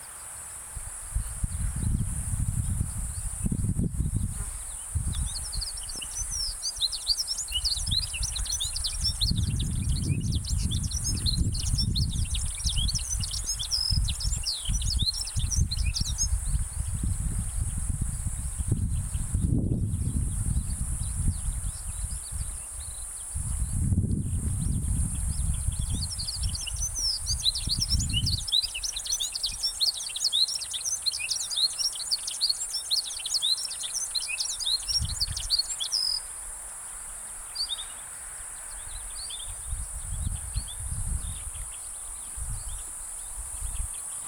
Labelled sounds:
Cape Canary (Serinus canicollis)
- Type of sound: call